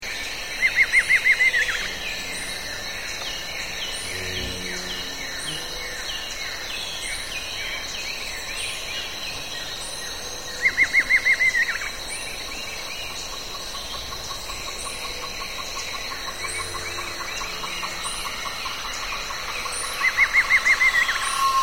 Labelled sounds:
Amazonian Barred Woodcreeper (Dendrocolaptes certhia)
- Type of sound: song
- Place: Serranía Bala, Pilón Lajas Biosphere Reserve, Beni, Bolivia
- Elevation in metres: 350
- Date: 1996-10-11 5:50